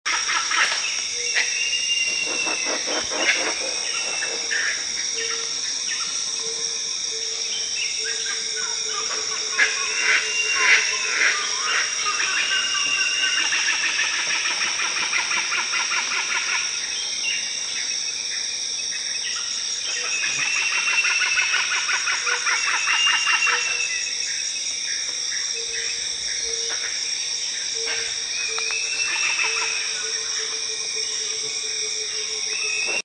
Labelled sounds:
White-thighed Hornbill (Bycanistes albotibialis)
- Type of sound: song
- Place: Rhoko Forest (Cercopan), Iko Esai, Cross River., Nigeria
- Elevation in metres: 150
- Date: 2015-04-05 07:15
- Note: Same group as XC241744